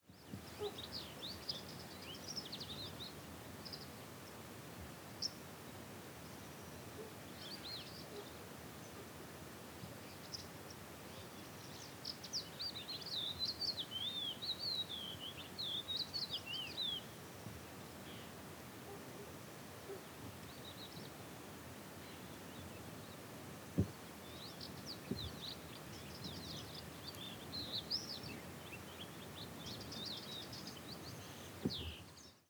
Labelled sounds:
Thekla's Lark (Galerida theklae)
- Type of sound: flight call, song
- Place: Barragem da Malhada do Peres, Tavira, Faro, Portugal
- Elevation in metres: 70
- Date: 2020-09-21 19:28